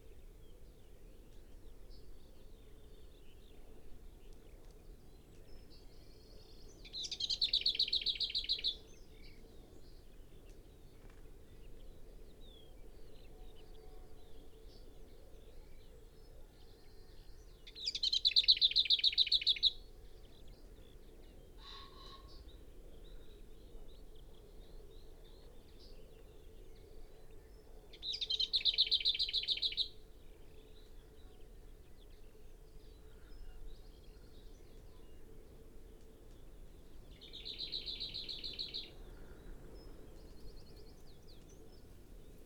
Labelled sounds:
Lesser Whitethroat (Curruca curruca)
- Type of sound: song